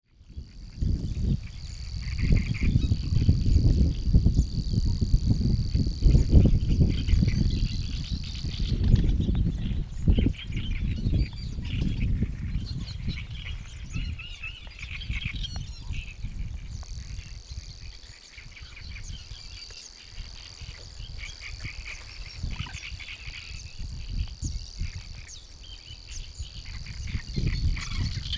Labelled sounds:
Savi's Warbler (Locustella luscinioides)
- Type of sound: song
- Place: Doñana, Andalusia, Spain
- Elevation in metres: 10
- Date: 2015-04-26 13:20